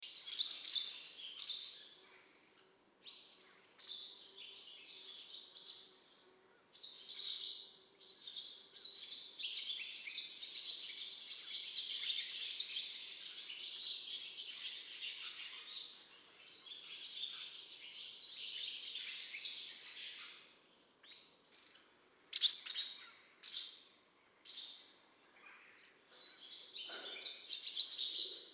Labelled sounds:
Barn Swallow (Hirundo rustica)
- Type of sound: alarm call
- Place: Baggebo industriområde, Tibro, Västra Götalands län, Sweden
- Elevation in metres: 110
- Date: 2016-07-10 04:40
- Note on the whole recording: Alarm from breeding pair